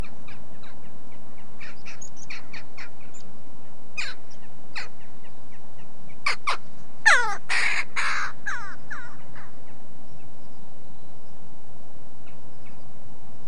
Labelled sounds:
Western Jackdaw (Coloeus monedula)
- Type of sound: flight call
- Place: Ballyvoge, Cork, County Cork, Ireland
- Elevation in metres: 50
- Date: 2021-09-28 08:00